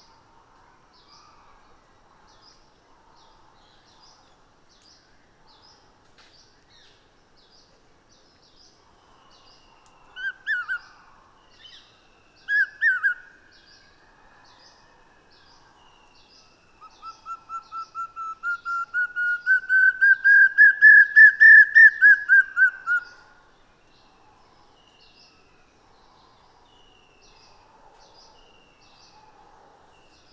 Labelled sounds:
Common Hawk-Cuckoo (Hierococcyx varius)
- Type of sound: song